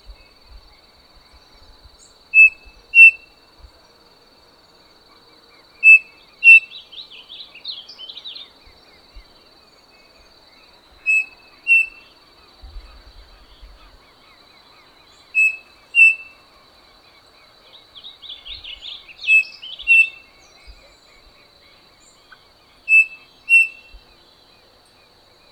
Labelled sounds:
Striped Cuckoo (Tapera naevia)
- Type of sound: song